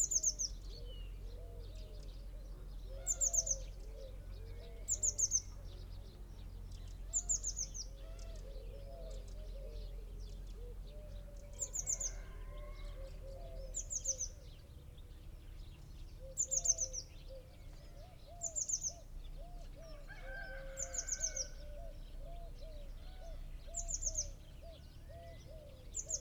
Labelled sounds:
Eurasian Blue Tit (Cyanistes caeruleus)
- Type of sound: call